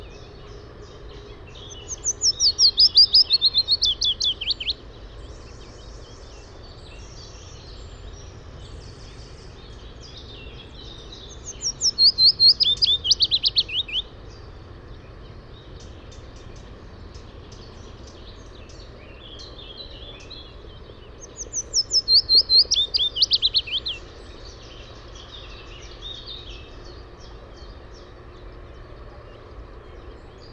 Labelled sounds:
Willow Warbler (Phylloscopus trochilus)
- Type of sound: song
- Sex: male
- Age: adult
- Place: Konstanz (near Moos), Freiburg, Baden-Württemberg, Germany
- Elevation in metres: 400
- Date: 2023-04-19 10:00
- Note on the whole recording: Bird singing in a tree close to the lake. High-Pass-filtered with frequency 500 Hz and roll-off 6 dB